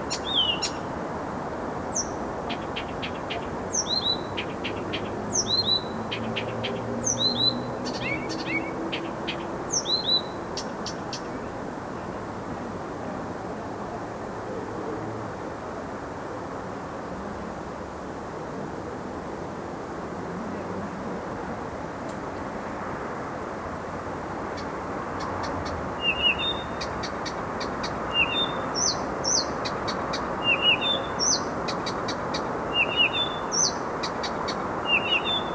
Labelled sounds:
Blyth's Reed Warbler (Acrocephalus dumetorum)
- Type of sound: song